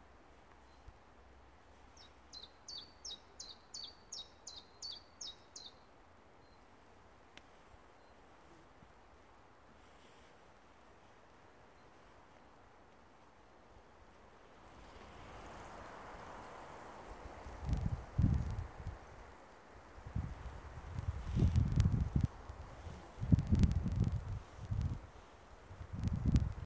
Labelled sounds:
Common Chiffchaff (Phylloscopus collybita)
- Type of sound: call